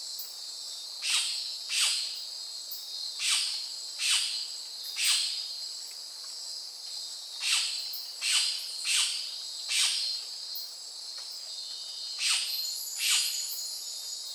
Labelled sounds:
Barred Owlet-nightjar (Aegotheles bennettii)
- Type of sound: Calls